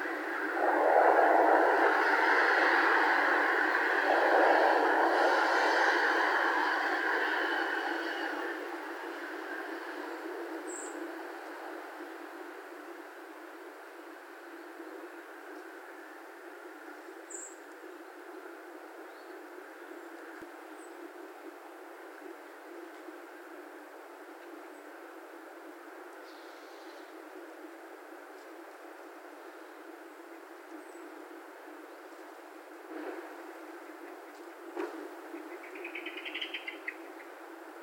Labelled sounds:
Common Blackbird (Turdus merula)
- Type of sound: call